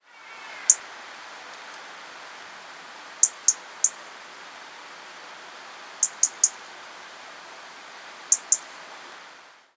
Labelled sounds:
European Robin (Erithacus rubecula)
- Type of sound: alarm call, call
- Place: Genova, Città Metropolitana di Genova, Liguria, Italy
- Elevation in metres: 10
- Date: 2021-01-15 13:17